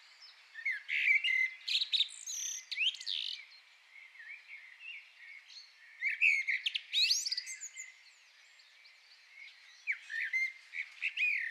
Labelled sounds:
Common Blackbird (Turdus merula)